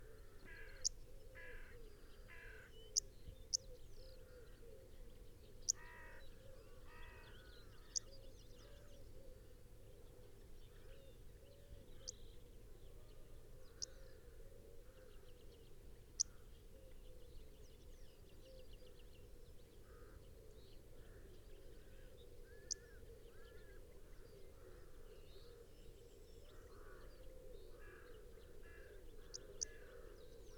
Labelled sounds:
Corn Bunting (Emberiza calandra)
- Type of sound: call, song
- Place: Ryedale District (near West Lutton), North Yorkshire, England, United Kingdom
- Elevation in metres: 110
- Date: 2018-07-19 05:40